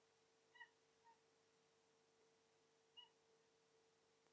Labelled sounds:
Eurasian Coot (Fulica atra)
- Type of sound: nocturnal flight call
- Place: Berlin, Berlin, Germany
- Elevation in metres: 50
- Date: 2021-04-06 03:30
- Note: Most likely Common Moorhen or Eurasian Coot. I would appreciate feedback. High-pass filter at 500Hz with 12dB, Noise reduction